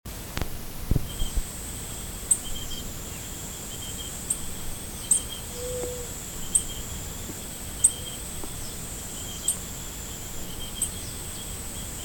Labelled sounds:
Bananaquit (Coereba flaveola)